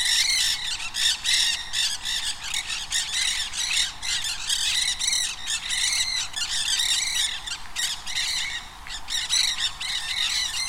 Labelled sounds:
Nanday Parakeet (Aratinga nenday)
- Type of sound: call